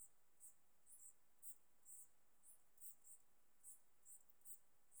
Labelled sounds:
Schmidt's Marbled Bush-cricket (Eupholidoptera schmidti)
- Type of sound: calling song
- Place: Vlorë, Dukat (village), Albania
- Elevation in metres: 370
- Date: 2023-07-28 01:44